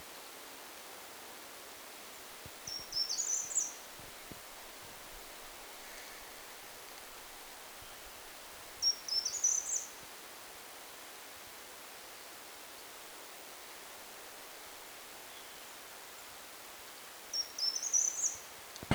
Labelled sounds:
Short-toed Treecreeper (Certhia brachydactyla)
- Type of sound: song
- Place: Valle de Lecrín (near Lentegí), Granada, Andalusia, Spain
- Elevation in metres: 1200
- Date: 2021-02-09 10:00